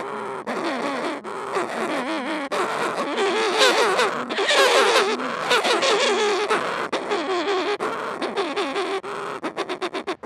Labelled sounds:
Short-tailed Shearwater (Ardenna tenuirostris)
- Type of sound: song